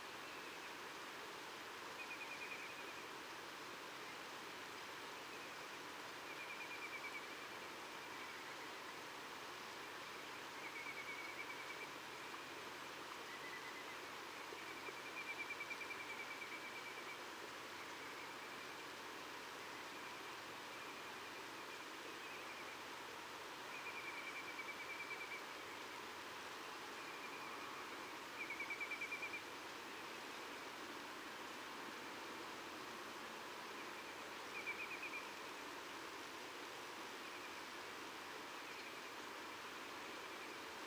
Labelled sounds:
Eurasian Whimbrel (Numenius phaeopus)
- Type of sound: nocturnal flight call